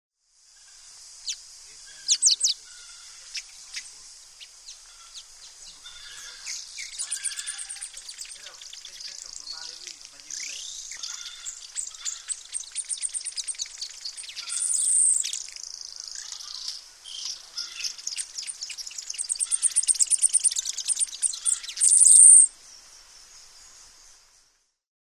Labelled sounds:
Sakalava Weaver (Ploceus sakalava)
- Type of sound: call, song
- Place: Ifaty spiny forest, Toliara, Madagascar
- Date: 2012-10-17 09:00